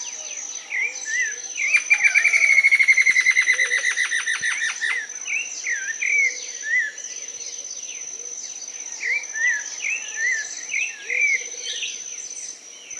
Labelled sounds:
Straight-billed Woodcreeper (Dendroplex picus)
- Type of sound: song
- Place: Mana Dulce, Cundinamarca, Colombia
- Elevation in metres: 380
- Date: 2020-04-11 05:30